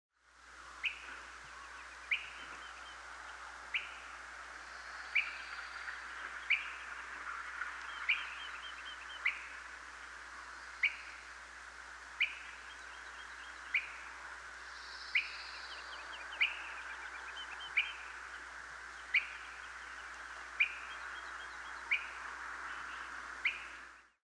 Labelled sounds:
Swainson's Thrush (Catharus ustulatus)
- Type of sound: call
- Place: Healy, Denali, Alaska, United States
- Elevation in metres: 420
- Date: 2016-06-07 07:00